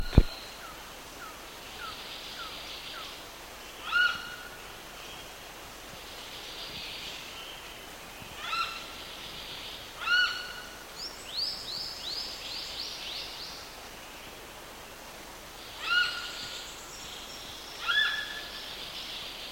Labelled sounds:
Austen's Brown Hornbill (Anorrhinus austeni)
- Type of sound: call
- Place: Cuc Phuong NP, Vietnam
- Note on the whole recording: Previously published on AVoCet as AV4819. Certainty: 100%. ID determined by: not specifically indicated; recordist normally sees birds recorded and indicates if any question; matches description in Birds of South Asia. GPS: xeno-canto. Recorded 26-31 May 1994